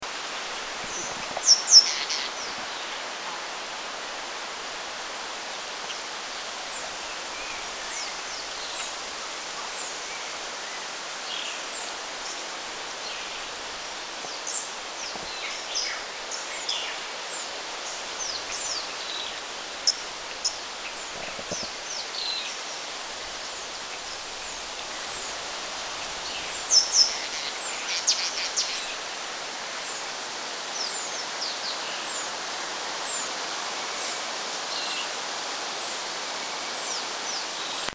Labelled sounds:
Southern Black Tit (Melaniparus niger)
- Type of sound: call
- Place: Liwonde NP southern area, Machinga, Southern Region, Malawi
- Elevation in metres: 480
- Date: 2015-12-06 08:50